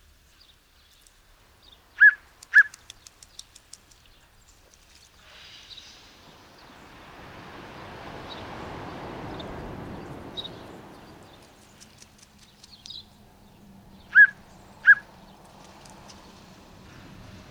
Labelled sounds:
Hooded Dotterel (Thinornis cucullatus)
- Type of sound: call